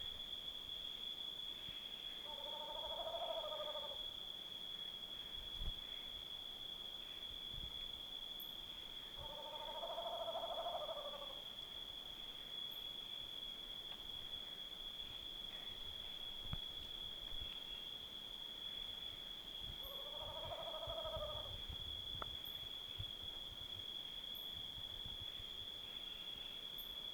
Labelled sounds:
Tawny Owl (Strix aluco)
- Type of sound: song